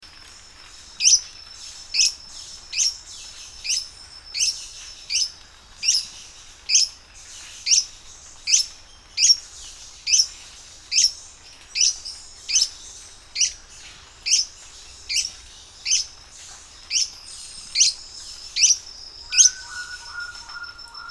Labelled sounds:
White-whiskered Hermit (Phaethornis yaruqui)
- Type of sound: lekking
- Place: Trail to the Rio Mira 4 km. west of Alto Tambo, Esmeraldas, Ecuador
- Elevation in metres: 680
- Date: 2011-07-30 06:30